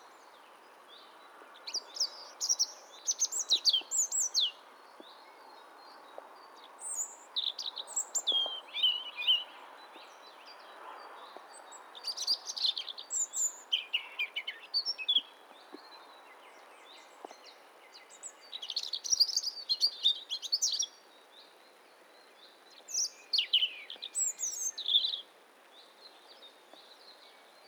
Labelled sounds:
European Robin (Erithacus rubecula)
- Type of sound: song